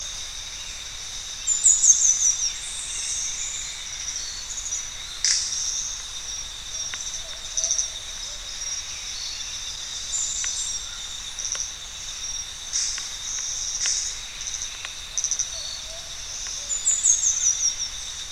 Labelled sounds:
Pin-tailed Manakin (Ilicura militaris)
- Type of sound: song
- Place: Boa Nova humid area, Bahia, Brazil
- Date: 2004-02-06 06:30
- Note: ID certainty 100%. (Archiv. tape 308 side B track 27 seq. B)